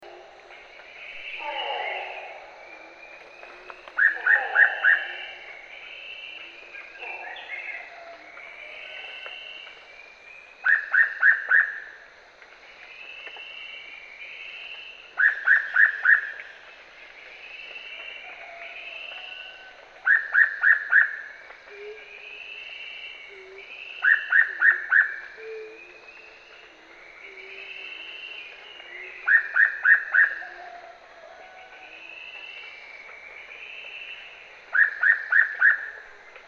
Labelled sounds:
Azure-breasted Pitta (Pitta steerii)
- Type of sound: song
- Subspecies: steerii
- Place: PICOP, Bislig, Mindanao, Philippines
- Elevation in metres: 160
- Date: 2001-02-10 07:27
- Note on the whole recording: Same individual as XC411776